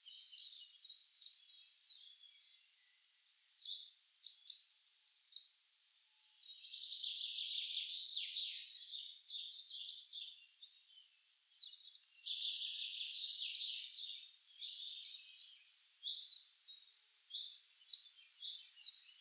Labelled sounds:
Common Firecrest (Regulus ignicapilla)
- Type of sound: song